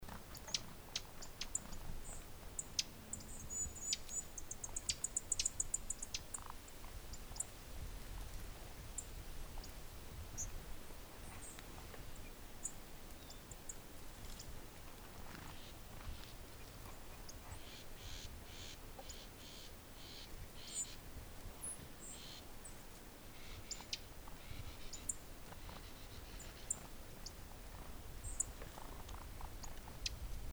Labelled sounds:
Lincoln's Sparrow (Melospiza lincolnii)
- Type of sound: call
- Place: Leslie Canyon National Wildlife Refuge, Cochise County, Arizona, United States
- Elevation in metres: 1300
- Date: 2008-12-22 10:03